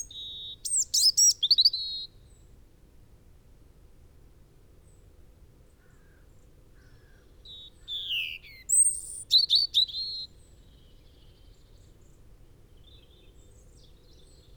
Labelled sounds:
European Robin (Erithacus rubecula)
- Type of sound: song